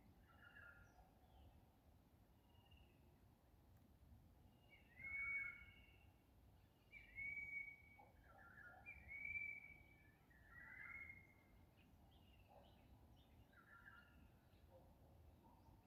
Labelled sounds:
Fan-tailed Cuckoo (Cacomantis flabelliformis)